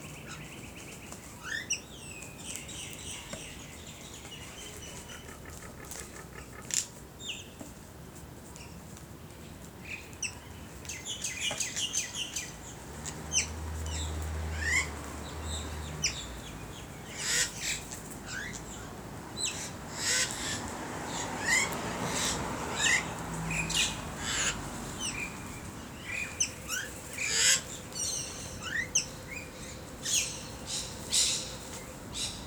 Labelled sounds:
Australian White Ibis (Threskiornis molucca)
- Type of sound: call